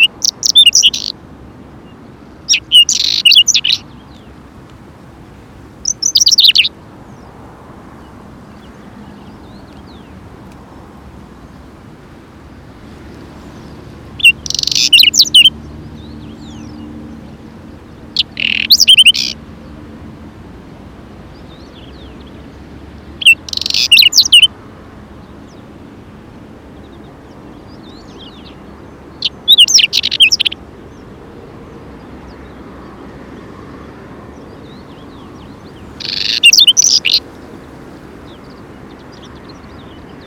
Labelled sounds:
Whinchat (Saxicola rubetra)
- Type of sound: song